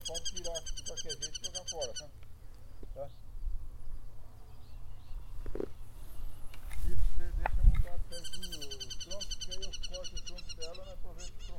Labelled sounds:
Aplomado Falcon (Falco femoralis)
- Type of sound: flight call
- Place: Botucatu, São Paulo, Brazil
- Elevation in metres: 850
- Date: 2018-08-16 10:00